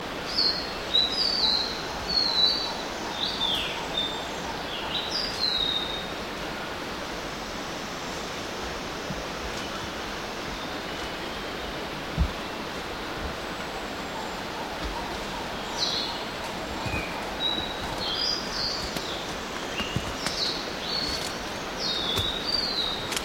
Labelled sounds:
Spot-throat (Modulatrix stictigula)
- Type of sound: song
- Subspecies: pressa
- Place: Kimhandu Hill, Uluguru South F.R, Morogoro Region, Tanzania
- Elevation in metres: 1710
- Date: 1993-10-08 06:15
- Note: Song, typical